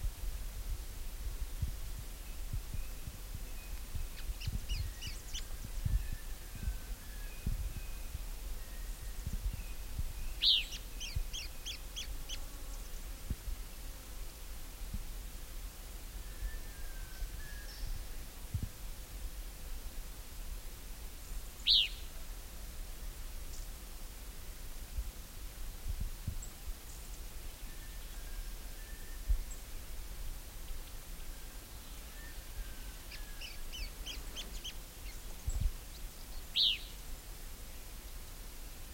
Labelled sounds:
Mountain Elaenia (Elaenia frantzii)
- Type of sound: song
- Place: Soatá, Alto Onzaga, Santander, Colombia
- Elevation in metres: 2500
- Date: 2005-10-02 6:25